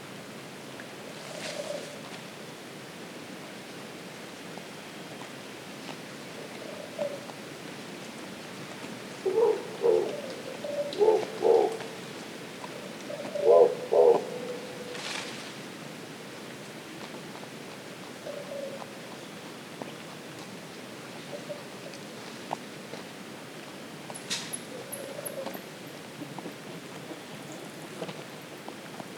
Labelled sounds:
Australian Boobook (Ninox boobook)